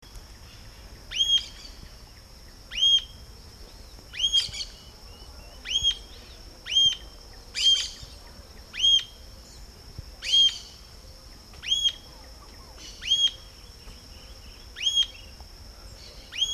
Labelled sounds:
Rufous-tailed Jacamar (Galbula ruficauda)
- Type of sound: Call
- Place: Goiatins Tocantins, Brazil
- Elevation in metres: 190
- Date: 2008-06-14 08:00